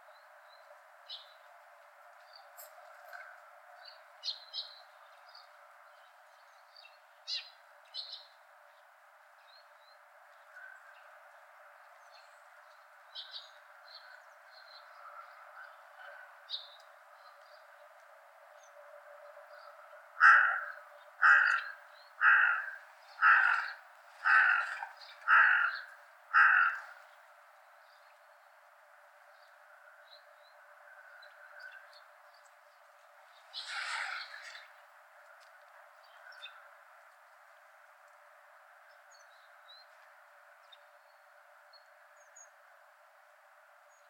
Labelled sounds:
Carrion Crow (Corvus corone)
- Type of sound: call